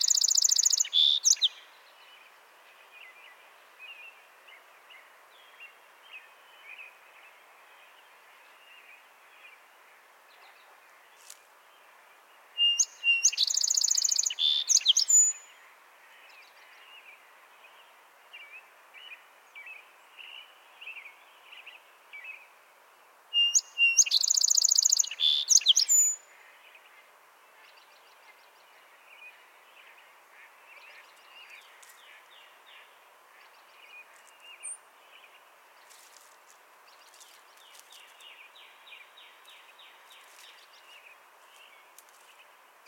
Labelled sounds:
Song Sparrow (Melospiza melodia)
- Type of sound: song